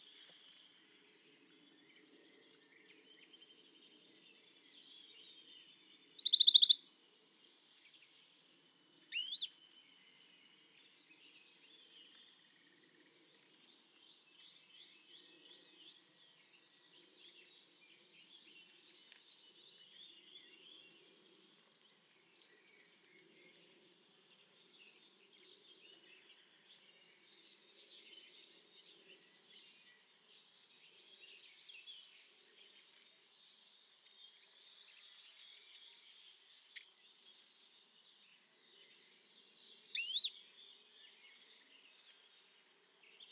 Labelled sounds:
Western Bonelli's Warbler (Phylloscopus bonelli)